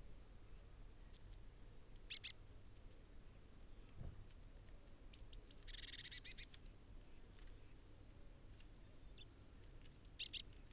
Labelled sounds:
Eurasian Blue Tit (Cyanistes caeruleus)
- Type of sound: call